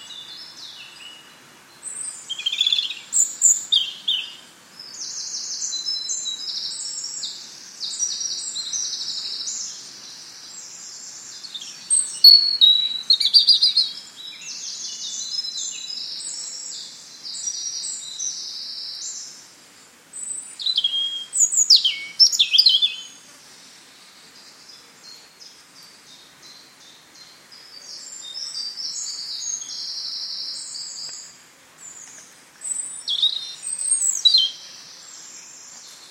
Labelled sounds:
European Robin (Erithacus rubecula)
- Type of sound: song